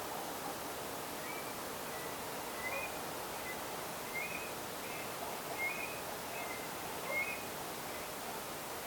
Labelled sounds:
Eurasian Stone-curlew (Burhinus oedicnemus)
- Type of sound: call
- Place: Vescovato, Haute-Corse, Corse, France
- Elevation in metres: 50
- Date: 2020-04-01 23:30